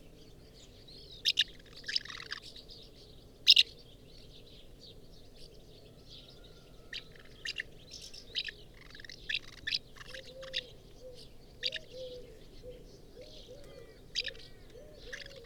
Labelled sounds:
Common House Martin (Delichon urbicum)